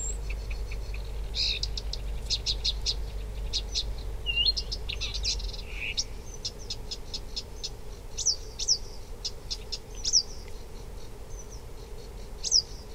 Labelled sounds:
Blyth's Reed Warbler (Acrocephalus dumetorum)